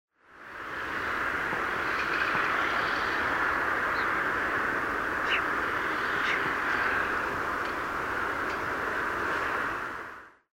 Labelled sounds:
Short-eared Owl (Asio flammeus)
- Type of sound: call
- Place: Oostende-Brugge International Airport (near Oostende), West-Vlaanderen, Vlaanderen, Belgium
- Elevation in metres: 0
- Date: 2020-11-10 17:00